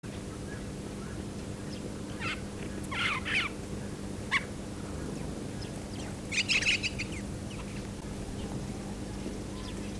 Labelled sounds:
Chestnut-cheeked Starling (Agropsar philippensis)
- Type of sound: call
- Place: Khasan, Khasanskiy rayon, Primorskiy kray, Russian Federation
- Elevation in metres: 30
- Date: 2015-05-13 11:00